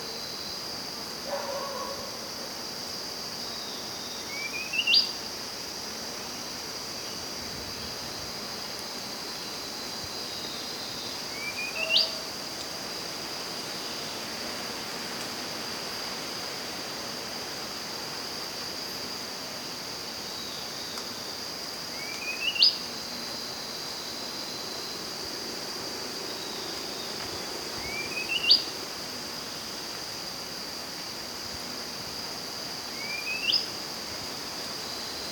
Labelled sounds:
Peruvian Tyrannulet (Zimmerius viridiflavus)
- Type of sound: song